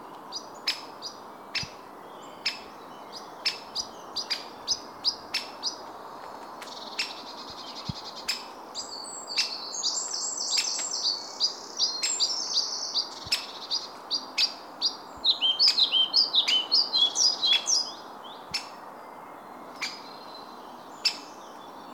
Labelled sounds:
European Pied Flycatcher (Ficedula hypoleuca)